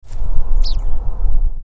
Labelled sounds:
Richard's Pipit (Anthus richardi)
- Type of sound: flight call
- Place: Mas Chauvet / ISTRES, France
- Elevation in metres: 30
- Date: 2011-12-03 15:24